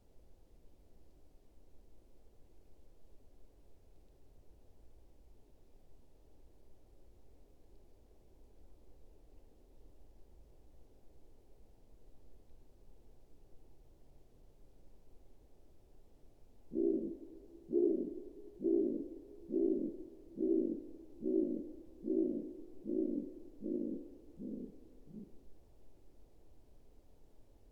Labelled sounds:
Great Grey Owl (Strix nebulosa)
- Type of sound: song